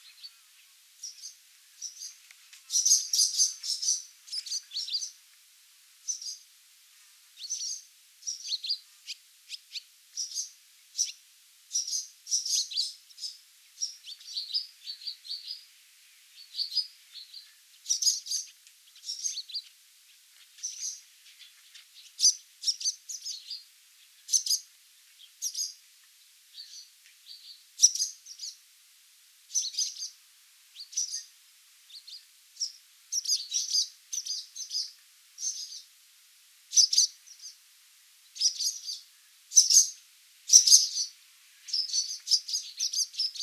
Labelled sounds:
Barn Swallow (Hirundo rustica)
- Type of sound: flight call